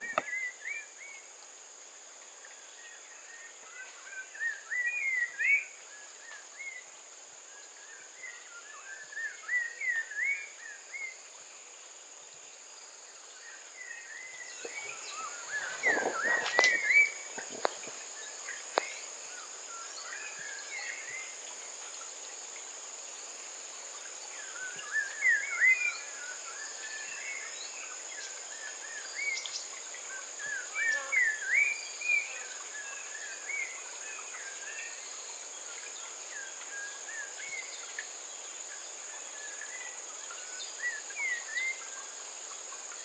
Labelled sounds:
Abbott's Babbler (Malacocincla abbotti)
- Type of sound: song
- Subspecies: concreta
- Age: adult
- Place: Suwangi Island, Batulicin, Kalimantan Selatan, Indonesia
- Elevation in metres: 0
- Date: 2021-09-28 12:00
- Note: Zoom H5 with Shotgun capsule SGH-5, amplified to -3dB, low pass filter 24dB at 6000, and high pass filter 24dB at 500